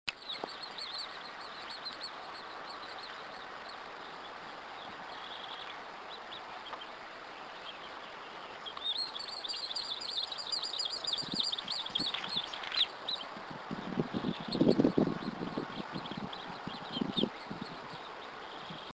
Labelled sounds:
Biscutate Swift (Streptoprocne biscutata)
- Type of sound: flight call
- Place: Vila Velha State Park, Paraná state, Brazil
- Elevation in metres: 1000
- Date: 2007-10-06 09:25